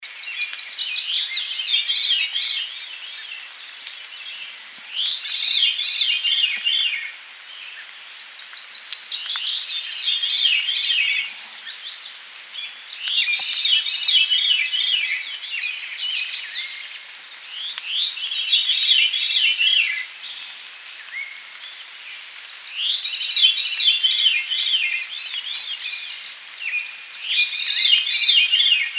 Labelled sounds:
Veery (Catharus fuscescens)
- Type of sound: call, song
- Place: High Point State Park, Montague, Sussex County, New Jersey, United States
- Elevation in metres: 350
- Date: 2012-05-15 12:50
- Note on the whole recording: Natural song from a second individual sitting about 2m up in dense understory beside beaver swamp